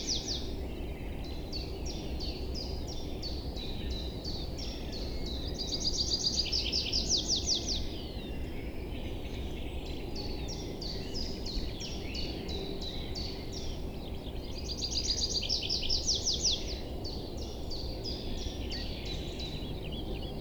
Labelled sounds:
Tree Pipit (Anthus trivialis)
- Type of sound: song